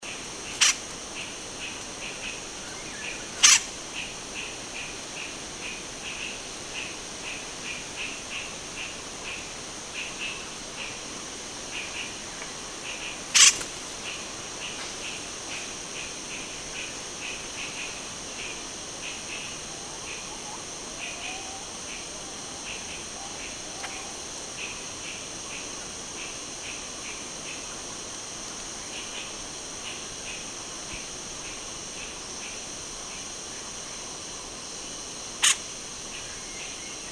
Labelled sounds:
Puff-throated Bulbul (Alophoixus pallidus)
- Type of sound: call
- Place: Khao Yai National Park, Nakhon Ratchasima, Thailand
- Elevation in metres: 750
- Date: 2007-06-18 12:36